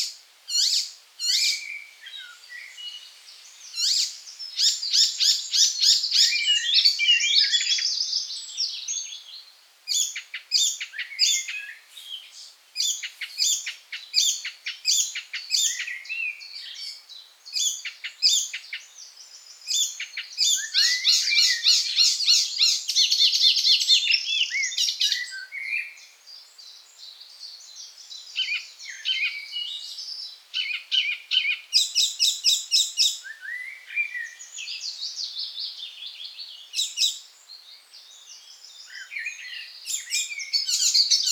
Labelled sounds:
Icterine Warbler (Hippolais icterina)